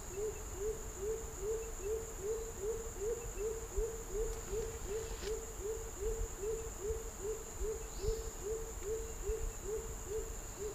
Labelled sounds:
Lemon Dove (Columba larvata)
- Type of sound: song